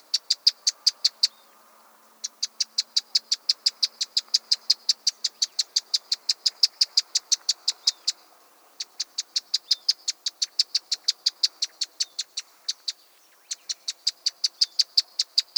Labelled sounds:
Bolivian Earthcreeper (Tarphonomus harterti)
- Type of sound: song?